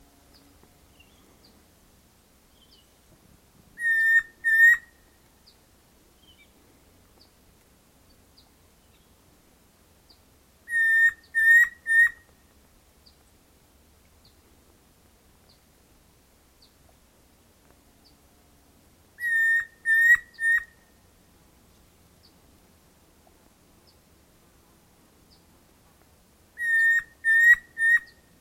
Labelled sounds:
Rufous-faced Antpitta (Grallaria erythrotis)
- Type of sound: song
- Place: Chuspipata, La Paz, Bolivia
- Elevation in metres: 3002
- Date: 2011-09-08 08:34
- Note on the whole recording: After playback. Distance to mic. 3m. Switches from two to three note phrases. Same individual as earlier recordings this date